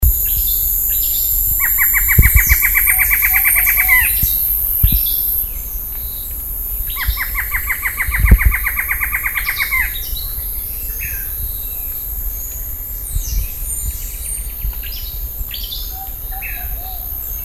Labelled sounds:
Black-hooded Antshrike (Thamnophilus bridgesi)